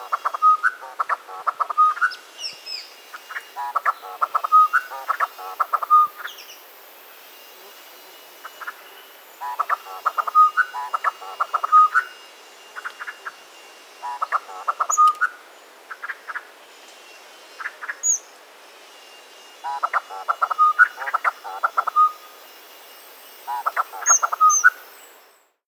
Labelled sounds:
Song Wren (Cyphorhinus phaeocephalus)
- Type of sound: song
- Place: Pipeline Road, Colon, Panama
- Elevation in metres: 100
- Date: 2019-01-30 11:00